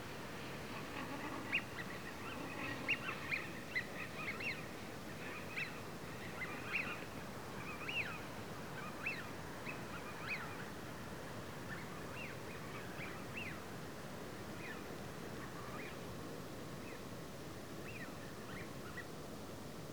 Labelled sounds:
Eurasian Wigeon (Mareca penelope)
- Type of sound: nocturnal flight call
- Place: Hachmühlen, Niedersachsen, Germany
- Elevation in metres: 110
- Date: 2021-03-21 02:08